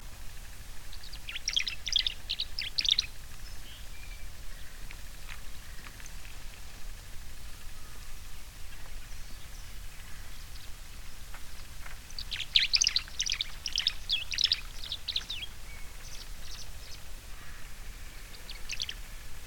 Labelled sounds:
Tree Swallow (Tachycineta bicolor)
- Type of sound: call
- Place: Sequoyah NWR, OK, United States
- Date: 1998-03-20 07:00
- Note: ID certainty 100%. (Archiv. tape 75 side A track 20 seq. C)